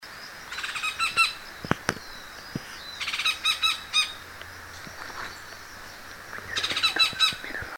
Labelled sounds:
Yellow-tufted Woodpecker (Melanerpes cruentatus)
- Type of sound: alarm call
- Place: Vereda Rusa, Miraflores, Boyacá, Colombia
- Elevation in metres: 1574
- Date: 2015-10-15 15:40